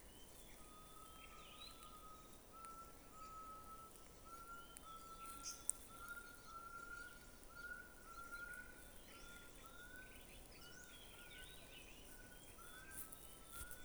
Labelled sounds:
Rufous-throated Partridge (Arborophila rufogularis)
- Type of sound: song
- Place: Bao Shan Shi, Yun Nan Sheng, China
- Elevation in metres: 1600
- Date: 2023-01-28 10:42